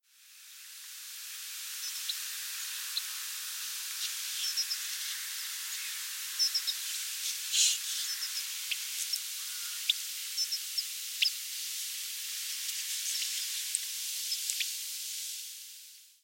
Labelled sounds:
Ortolan Bunting (Emberiza hortulana)
- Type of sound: flight call
- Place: Castricum, Castricum, Noord-Holland, Netherlands
- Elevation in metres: 10
- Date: 2018-09-02 07:30